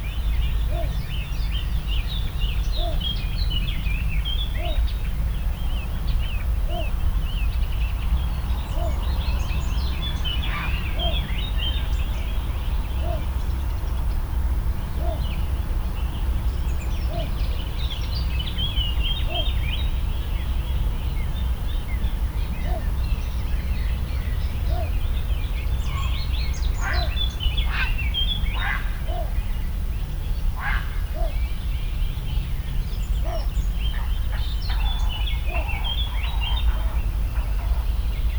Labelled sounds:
Little Bittern (Ixobrychus minutus)
- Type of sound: song